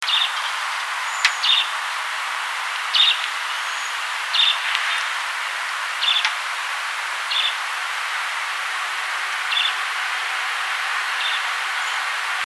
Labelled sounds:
Budgerigar (Melopsittacus undulatus)
- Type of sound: call
- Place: 2310 North Wygant Street, North Portland, Multnomah County, Oregon, United States
- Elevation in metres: 60
- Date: 2019-09-05 18:03
- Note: Obviously and escapee. Flew in with a flock of cedar waxwings